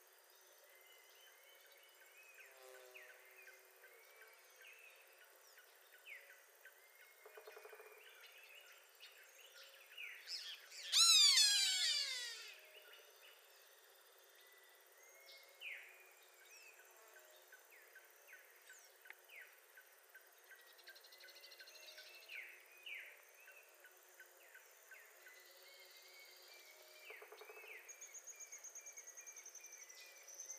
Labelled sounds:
Slender-billed Kite (Helicolestes hamatus)
- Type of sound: call